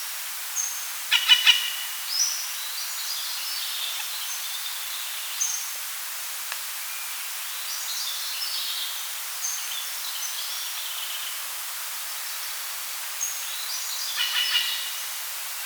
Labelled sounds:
Tufted Jay (Cyanocorax dickeyi)
- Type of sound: call
- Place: Reserva de la Chara Pinta (Tufted Jay Preserve), Sinaloa, Mexico
- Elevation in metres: 2200
- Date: 2020-07-10 20:30